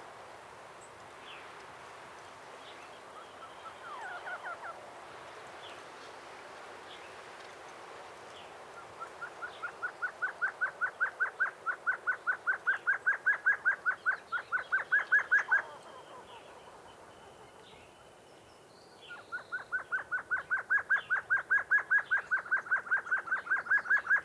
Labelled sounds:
Mountain Quail (Oreortyx pictus)
- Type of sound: call